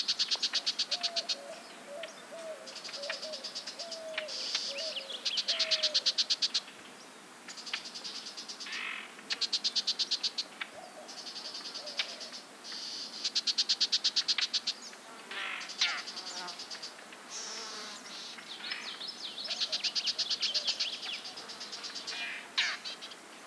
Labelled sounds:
Black-tailed Gnatcatcher (Polioptila melanura)
- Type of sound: song